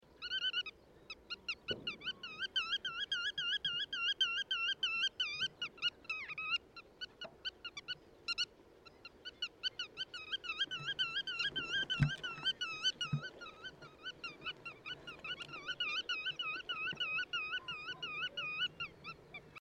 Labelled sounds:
Black-tailed Godwit (Limosa limosa)
- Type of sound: displaying
- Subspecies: limosa
- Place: Cambridgeshire, Whittlesey, Coates, Eldernell wash, United Kingdom
- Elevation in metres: 0
- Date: 2018-05-18 10:00